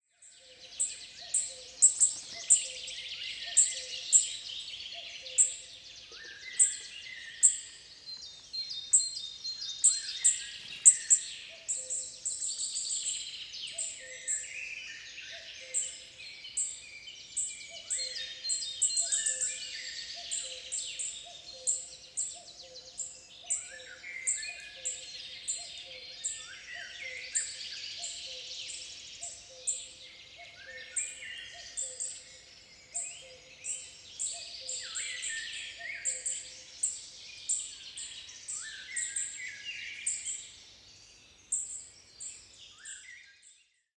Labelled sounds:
Hawfinch (Coccothraustes coccothraustes)
- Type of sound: call
- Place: Velyki Berehy, Berehivs'kyi district, Zakarpattia Oblast, Ukraine
- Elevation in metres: 130
- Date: 2023-04-28 08:30